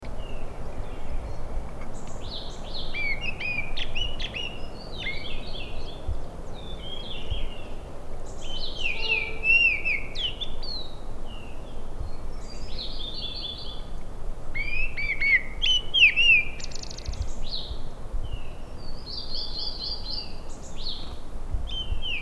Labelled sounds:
Grey-winged Blackbird (Turdus boulboul)
- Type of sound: song
- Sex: male
- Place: Hills west of Shuhe, near Lijiang, Yunnan, China
- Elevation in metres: 2600
- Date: 2012-06-08 07:50
- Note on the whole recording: Singing from the very top of a pine in pine plantation area